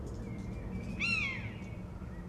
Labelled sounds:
Common Buzzard (Buteo buteo)
- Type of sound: call
- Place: Great Britain (near Malmesbury), Wiltshire, England, United Kingdom
- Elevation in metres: 80
- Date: 2021-07-13 04:35